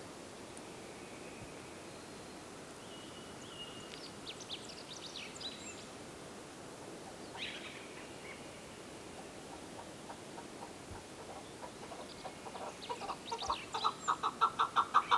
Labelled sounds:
Chukar Partridge (Alectoris chukar)
- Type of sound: song